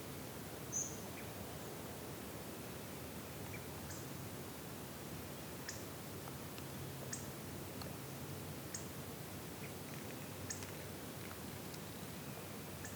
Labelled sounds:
Hawfinch (Coccothraustes coccothraustes)